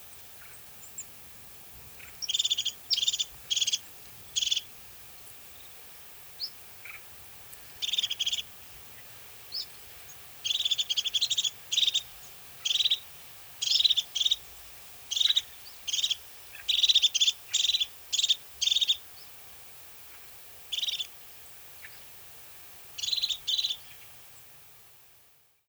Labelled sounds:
European Crested Tit (Lophophanes cristatus)
- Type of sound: call